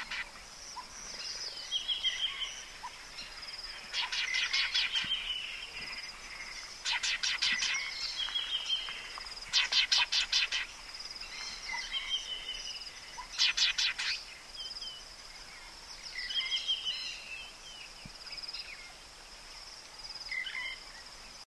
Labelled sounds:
Trilling Cisticola (Cisticola woosnami)
- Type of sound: call